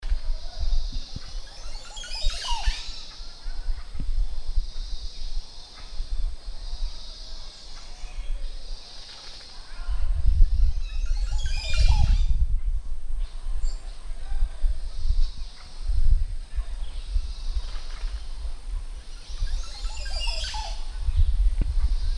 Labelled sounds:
Montezuma Oropendola (Psarocolius montezuma)
- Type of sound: call
- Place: Parque Eco-Arqueológico Los Naranjos, Santa Cruz de Yojoa, Cortés, Honduras
- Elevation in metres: 650
- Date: 2015-09-27 11:30